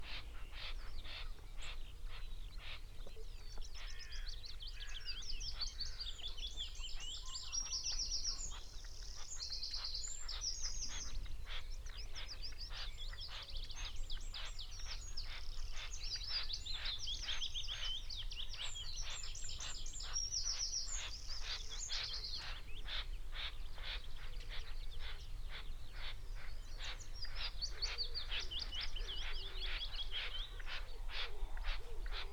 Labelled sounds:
Red-legged Partridge (Alectoris rufa)
- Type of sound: call
- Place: Ryedale District (near Helperthorpe), North Yorkshire, England, United Kingdom
- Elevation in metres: 80
- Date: 2020-04-25 06:46